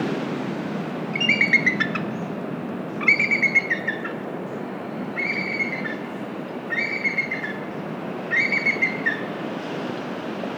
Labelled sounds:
Bald Eagle (Haliaeetus leucocephalus)
- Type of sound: call
- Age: adult
- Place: Ozette, Clallam County, Washington, United States
- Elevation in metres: 0
- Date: 2022-11-16 07:18
- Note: Bird in perched 12m up in an evergreen tree at the edge of the beach. The background sound is the surf